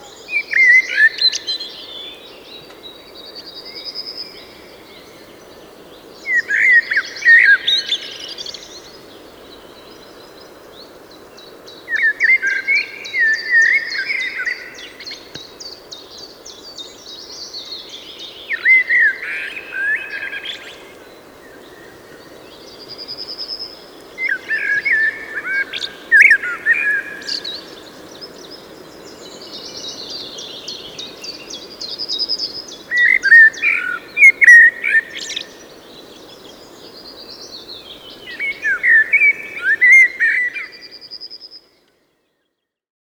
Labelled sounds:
Common Blackbird (Turdus merula)
- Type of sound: song